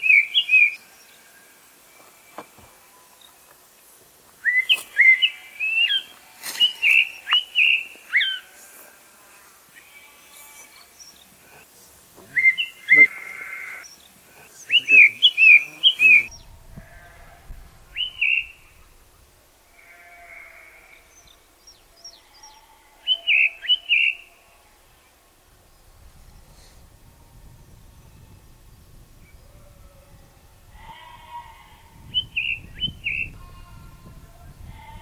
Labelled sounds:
Kessler's Thrush (Turdus kessleri)
- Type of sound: song